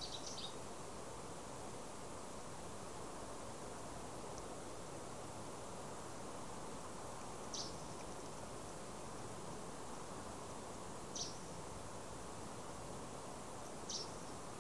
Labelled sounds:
Cetti's Warbler (Cettia cetti)
- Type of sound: song